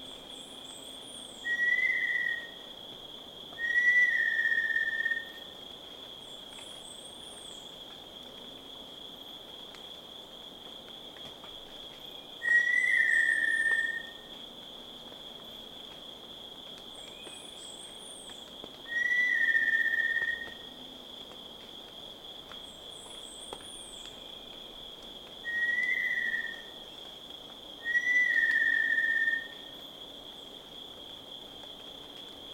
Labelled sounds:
Little Tinamou (Crypturellus soui)
- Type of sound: song